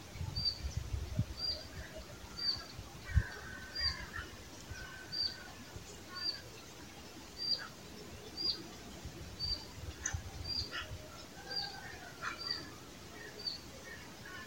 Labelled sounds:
Collared Flycatcher (Ficedula albicollis)
- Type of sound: call
- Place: Donja Bebrina, Općina Klakar, Brodsko-posavska županija, Croatia
- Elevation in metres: 80
- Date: 2021-08-02 06:00